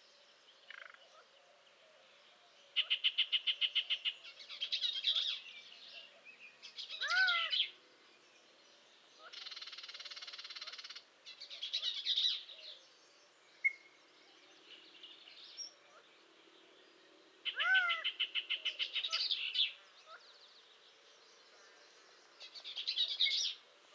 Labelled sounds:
Gambel's Quail (Callipepla gambelii)